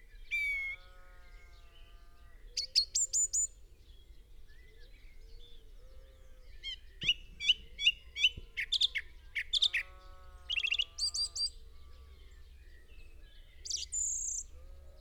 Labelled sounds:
Song Thrush (Turdus philomelos)
- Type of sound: song